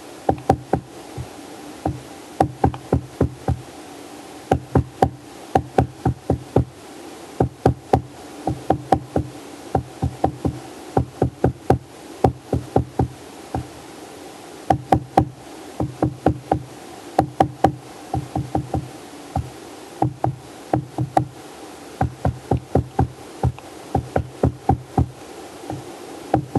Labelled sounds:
Black Woodpecker (Dryocopus martius)
- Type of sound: drumming